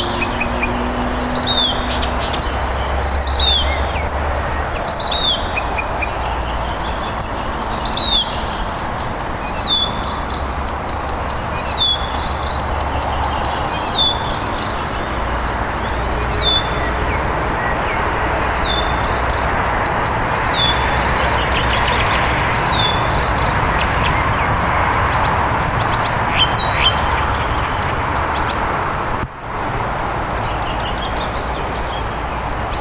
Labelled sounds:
Blyth's Reed Warbler (Acrocephalus dumetorum)
- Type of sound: song